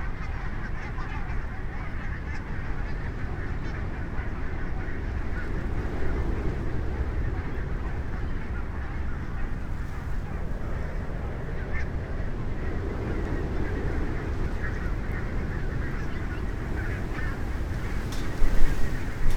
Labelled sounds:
Barnacle Goose (Branta leucopsis)